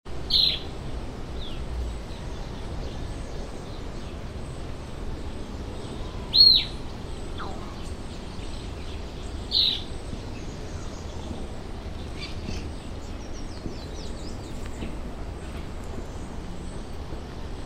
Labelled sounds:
Caribbean Elaenia (Elaenia martinica)
- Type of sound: call
- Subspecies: cinerescens
- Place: Jardín Botánico de San Andrés, Colombia
- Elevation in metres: 30
- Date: 2016-04-19 16:30